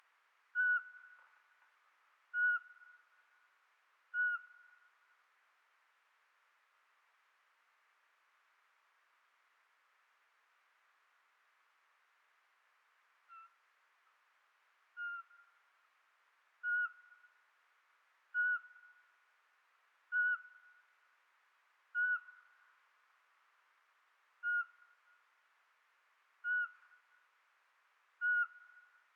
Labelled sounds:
Eurasian Pygmy Owl (Glaucidium passerinum)
- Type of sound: song
- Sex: male
- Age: adult
- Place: Stolowe Mts. NP, kłodzki, Województwo dolnośląskie, Poland
- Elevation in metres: 700
- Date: 2020-05-03 22:00
- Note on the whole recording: boreal forest, top of the spruce